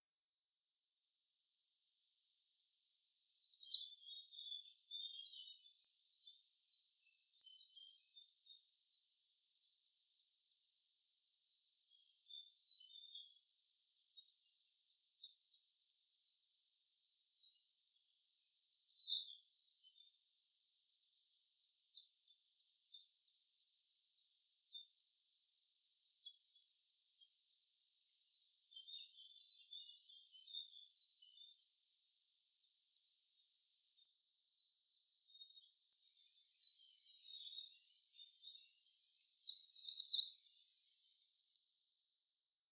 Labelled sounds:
Eurasian Treecreeper (Certhia familiaris)
- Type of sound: song
- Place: Oefter Wald, Essen, Nordrhein-Westfalen, Germany
- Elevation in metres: 100
- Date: 2017-04-30 13:54